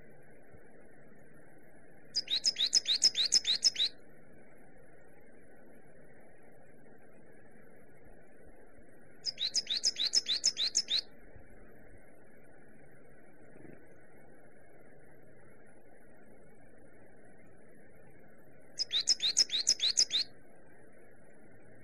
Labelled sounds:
Coal Tit (Periparus ater)
- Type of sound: song